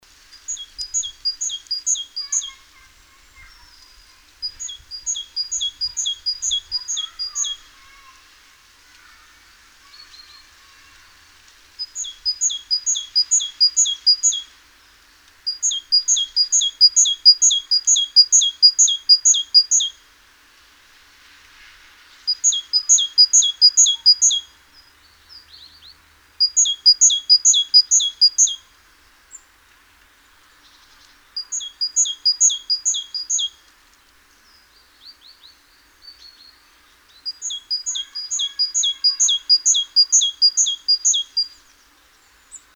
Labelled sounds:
Great Tit (Parus major)
- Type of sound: song
- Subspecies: major
- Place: Warszawa (near Warsaw), Warszawa, Masovian Voivodeship, Poland
- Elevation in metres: 70
- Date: 2013-02-26 13:30